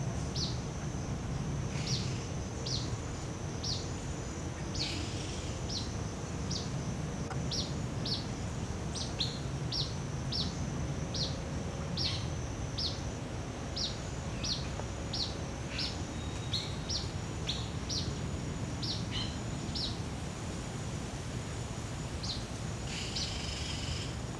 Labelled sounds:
Yellow-bellied Flycatcher (Empidonax flaviventris)
- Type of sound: song
- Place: San Salvador, San Salvador, La Libertad, El Salvador
- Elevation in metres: 850
- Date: 2016-09-16 16:00